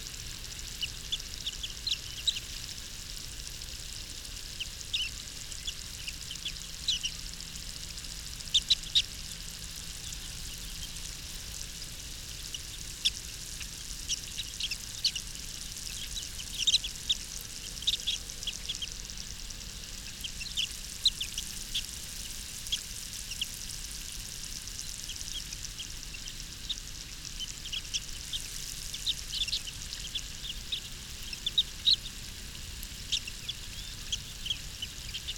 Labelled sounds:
Western Sandpiper (Calidris mauri)
- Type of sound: call
- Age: adult
- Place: Topolobampo, Ahome, Sinaloa, Mexico
- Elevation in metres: 0
- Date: 2020-01-08 10:30